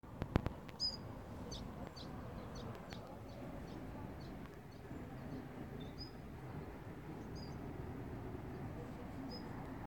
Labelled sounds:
Common Chiffchaff (Phylloscopus collybita)
- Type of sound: call, flight call
- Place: Basel, Basel-Stadt, Basel-Stadt, Switzerland
- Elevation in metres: 340
- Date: 2017-08-21 16:30